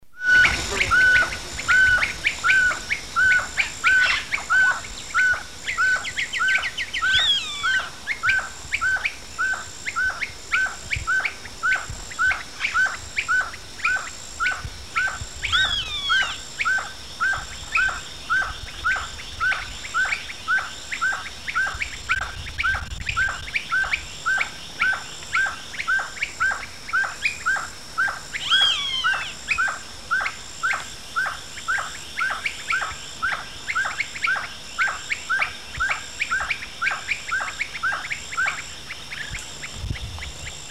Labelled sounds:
Two-banded Puffbird (Hypnelus bicinctus)
- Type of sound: song
- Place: Finca La Pradera, Parroquia Remolinos, Municipio Puerto Lopez, Meta, Colombia
- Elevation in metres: 400
- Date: 2000-04-19